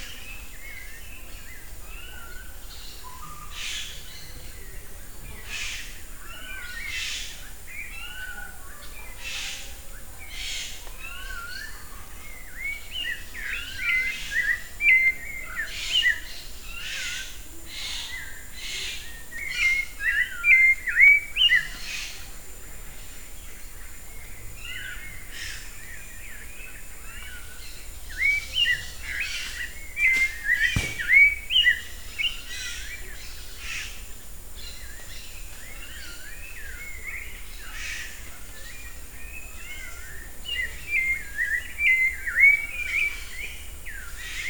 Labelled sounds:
Clay-colored Thrush (Turdus grayi)